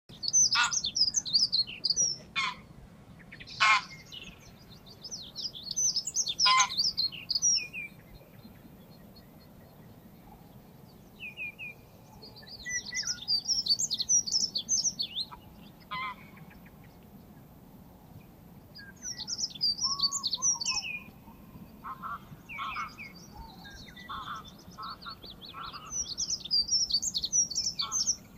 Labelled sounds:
Dunnock (Prunella modularis)
- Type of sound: song
- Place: Oder-Spree (near Spreenhagen), Brandenburg, Germany
- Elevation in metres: 40
- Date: 2016-05-01 06:50